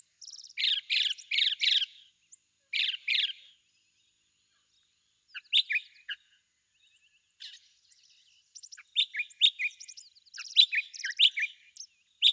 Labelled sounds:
Northern Mockingbird (Mimus polyglottos)
- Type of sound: song